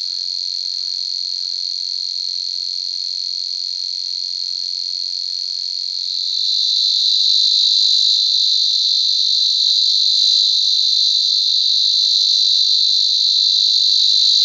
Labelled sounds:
Savi's Warbler (Locustella luscinioides)